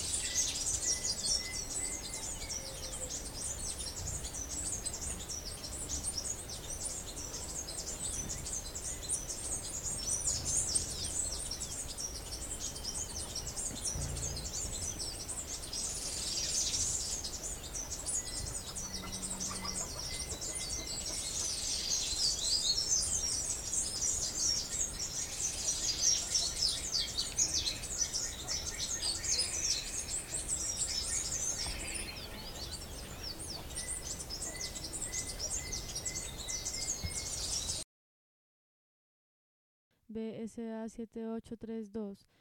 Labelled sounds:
Blue-backed Conebill (Conirostrum sitticolor)